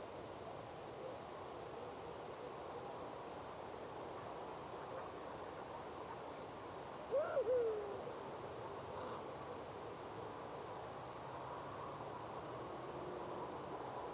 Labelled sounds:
Eurasian Eagle-Owl (Bubo bubo)
- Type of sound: song